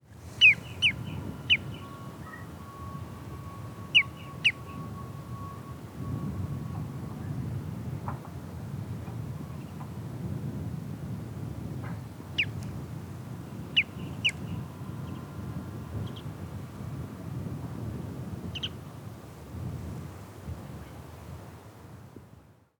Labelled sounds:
Common Redshank (Tringa totanus)
- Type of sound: call, flight call
- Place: Salinas da Ribeira do Almargem, Tavira, Faro, Portugal
- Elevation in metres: 0
- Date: 2020-01-12 16:20
- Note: Recorder: Zoom H1n Windscreen: Zoom WSU-1 Editing: Audacity (High-pass filter 250Hz/6dB, sound normalized to -3dB). The birds that vocalized were inside a saline. Among those that were able to identify: "Charadrius dubius", "Charadrius hiaticula", "Calidris alba", "Calidris alpina","Tringa nebularia","Tringa totanus". It is possible that some species had escaped me